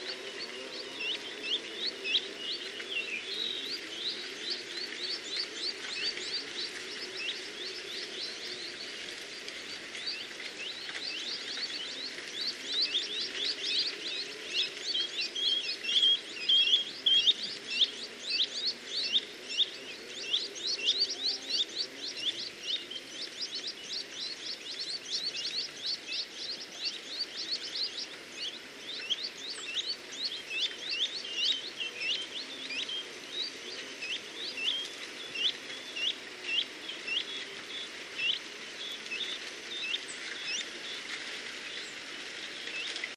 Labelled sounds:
Black-breasted Mannikin (Lonchura teerinki)
- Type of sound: call